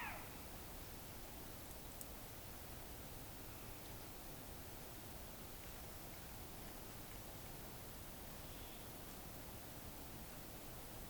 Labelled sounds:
Australian Owlet-nightjar (Aegotheles cristatus)
- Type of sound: call